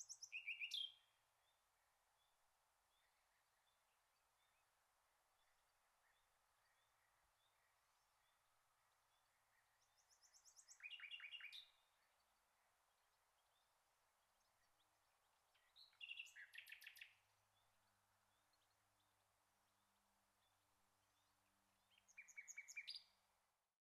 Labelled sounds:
Common Nightingale (Luscinia megarhynchos)
- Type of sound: song